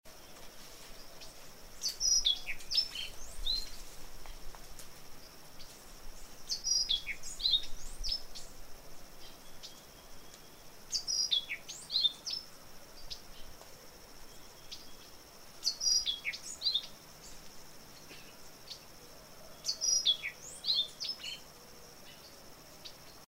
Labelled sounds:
Orange-billed Nightingale-Thrush (Catharus aurantiirostris)
- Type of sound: song
- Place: El Valle, Cocle Province, Panama
- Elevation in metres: 900
- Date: 2008-03-05